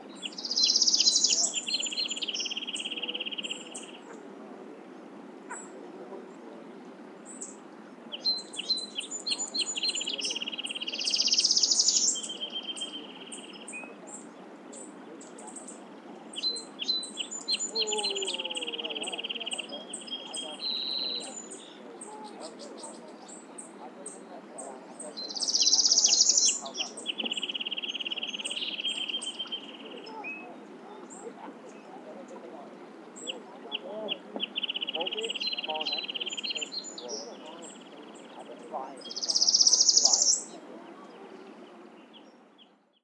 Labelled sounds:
Northern Parula (Setophaga americana)
- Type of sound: song